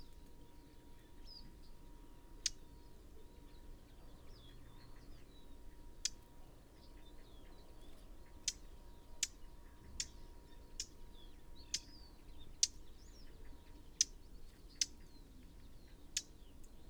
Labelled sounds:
Eurasian Blackcap (Sylvia atricapilla)
- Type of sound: call
- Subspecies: atricapilla
- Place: Ryedale District (near Weaverthorpe), North Yorkshire, England, United Kingdom
- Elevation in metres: 110
- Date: 2023-07-07 06:41